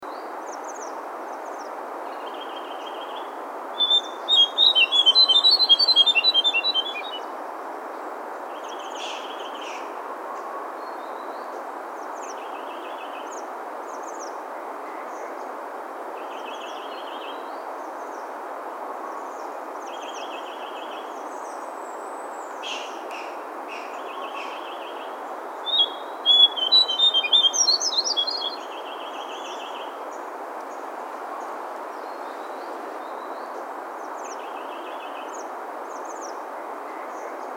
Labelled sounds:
Rusty-bellied Shortwing (Brachypteryx hyperythra)
- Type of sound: song
- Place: Mishmi Hills, above Hunli (2), Arunachal Pradesh, India
- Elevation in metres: 2300
- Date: 2013-04-08 11:06
- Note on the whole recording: This is the full song given in response to playback. In dense undergrowth